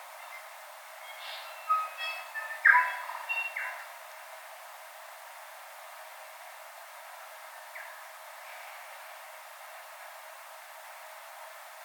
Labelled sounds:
New Zealand Bellbird (Anthornis melanura)
- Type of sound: song
- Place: Carters Beach, Buller District, West Coast, New Zealand
- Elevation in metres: 10
- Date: 2018-11-28 20:30